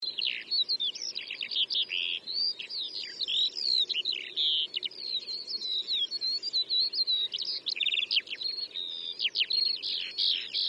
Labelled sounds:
Eurasian Skylark (Alauda arvensis)
- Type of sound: song
- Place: Estaràs, La Segarra, Catalunya, Spain
- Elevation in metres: 600
- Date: 2022-05-12 09:00